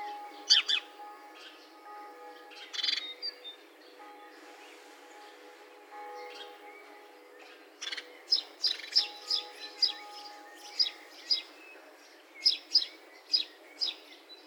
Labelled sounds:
House Sparrow (Passer domesticus)